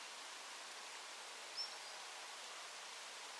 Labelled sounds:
Common Sandpiper (Actitis hypoleucos)
- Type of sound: nocturnal flight call
- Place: Hov, Uppsala, Uppsala län, Sweden
- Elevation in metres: 30
- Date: 2022-05-15 02:07